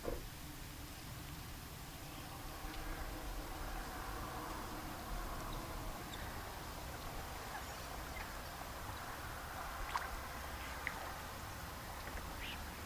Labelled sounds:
Little Grebe (Tachybaptus ruficollis)
- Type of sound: call